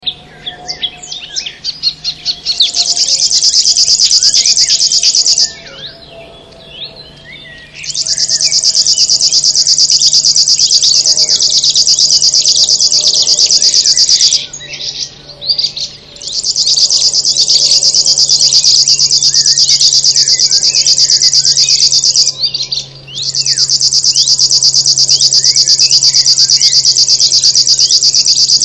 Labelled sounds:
River Warbler (Locustella fluviatilis)
- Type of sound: Song
- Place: Gaienhofen / Lake of Constance, Germany
- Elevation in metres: 444
- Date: 2012-05-30 07:23